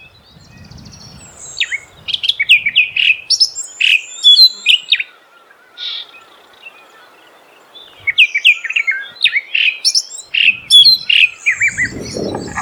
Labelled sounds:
White-throated Robin-Chat (Cossypha humeralis)
- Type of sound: song
- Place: Ventersdorp, Southern DC, North West, South Africa
- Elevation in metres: 1400
- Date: 2019-01-08 06:30
- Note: Bird calling repeatedly from within thick bush